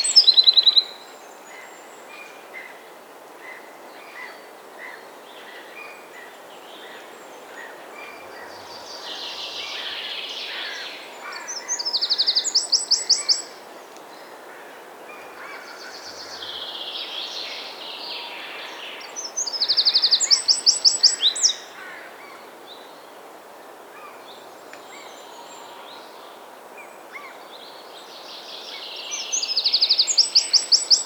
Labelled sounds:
Eurasian Wren (Troglodytes troglodytes)